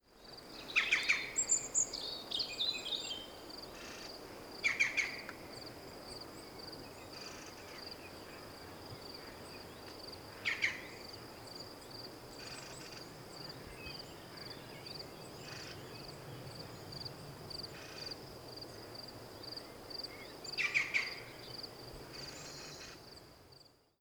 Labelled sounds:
European Green Woodpecker (Picus viridis)
- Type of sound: alarm call
- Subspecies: viridis
- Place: Saint-Vallier-de-Thiey, Alpes-Maritimes, Provence-Alpes-Côte d'Azur, France
- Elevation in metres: 800
- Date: 2015-05-08 19:00